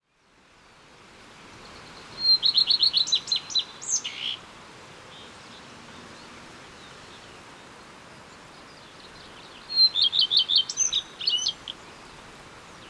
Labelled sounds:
Common Redstart (Phoenicurus phoenicurus)
- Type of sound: song
- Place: Bøjden Nor, Faaborg, Faaborg-Midtfyn Municipality, Region of Southern Denmark, Denmark
- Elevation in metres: 0
- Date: 2022-05-03 10:00